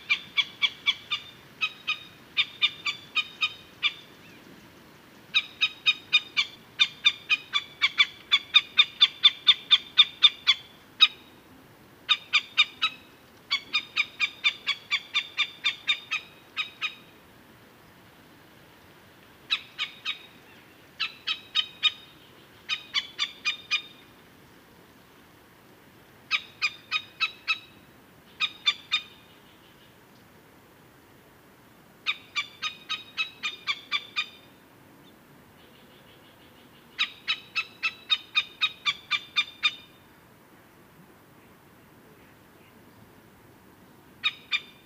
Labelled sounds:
Golden-fronted Woodpecker (Melanerpes aurifrons)
- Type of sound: call